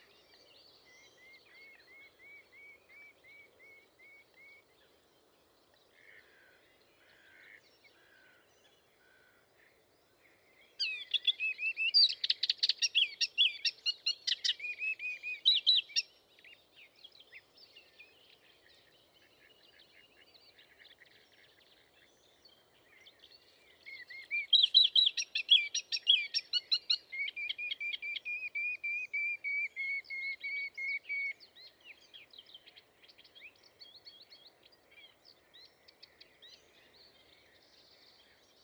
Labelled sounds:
Moustached Warbler (Acrocephalus melanopogon)
- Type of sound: song